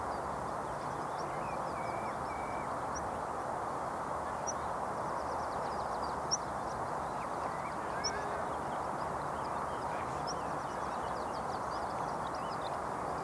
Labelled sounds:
Tree Pipit (Anthus trivialis)
- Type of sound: flight call
- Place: Leusden, Leusden, Utrecht, Netherlands
- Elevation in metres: 10
- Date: 2021-04-23 07:07
- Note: Tree Pipit, alarm call?